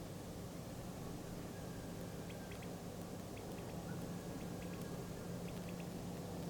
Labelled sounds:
Common Quail (Coturnix coturnix)
- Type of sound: nocturnal flight call
- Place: Moeskroen, Henegouwen, Waals Gewest, Belgium
- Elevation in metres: 30
- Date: 2020-06-17 03:01